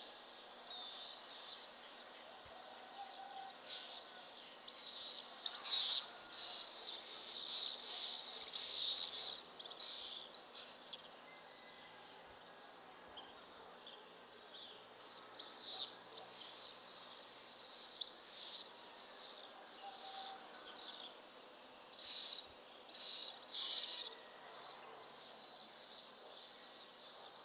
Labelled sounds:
Pallid Swift (Apus pallidus)
- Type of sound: khz